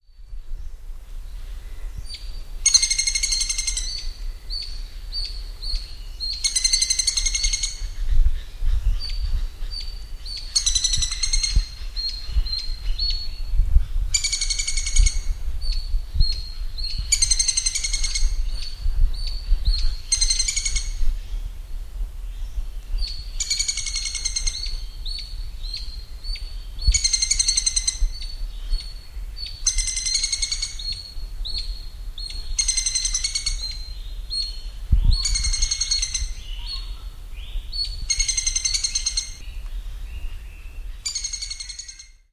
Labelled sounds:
Rufous-bellied Woodpecker (Dendrocopos hyperythrus)
- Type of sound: song
- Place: Mae Ping National Park, Li District, Lamphun, Thailand
- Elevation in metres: 550
- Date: 2015-01-07 08:30
- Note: a single female bird